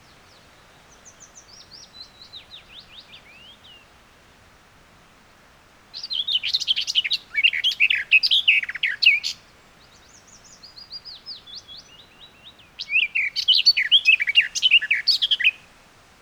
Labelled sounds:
Garden Warbler (Sylvia borin)